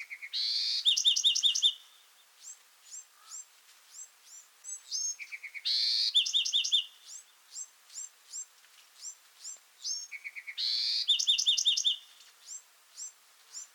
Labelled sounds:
Bewick's Wren (Thryomanes bewickii)
- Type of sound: song